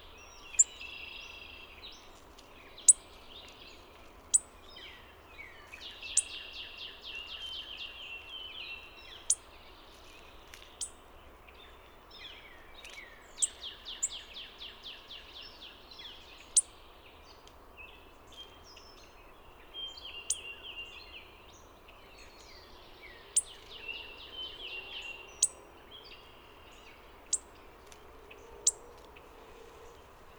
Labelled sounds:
Nashville Warbler (Leiothlypis ruficapilla)